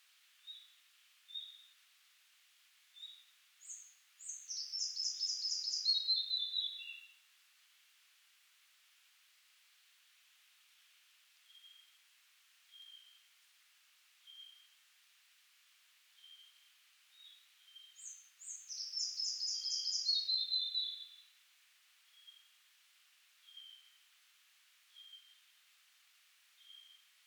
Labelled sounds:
Red-breasted Flycatcher (Ficedula parva)
- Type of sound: song
- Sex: male
- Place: Bieszczadzki NP, Podkarpackie Voivodeship, Poland
- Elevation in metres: 850
- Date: 2020-05-17 14:30